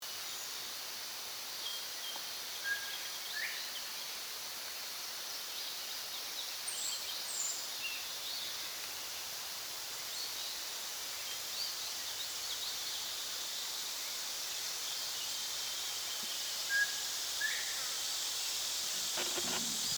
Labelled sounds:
Northern Bobwhite (Colinus virginianus)
- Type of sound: call
- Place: Tama (near Burlington), Des Moines, Iowa, United States
- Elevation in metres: 220
- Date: 2018-07-16 08:00
- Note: From weedy edge of farm field about 200ft away